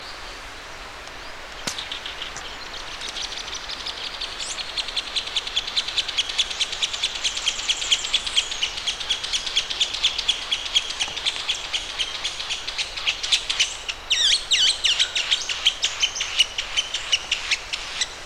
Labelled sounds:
Amazon Kingfisher (Chloroceryle amazona)
- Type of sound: song
- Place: Ubatuba - Pica Pau area, Sao Paulo, Brazil
- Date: 2004-07-25 07:45
- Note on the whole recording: ID certainty 100%. (Archiv. tape 323 side B track 46 seq. A)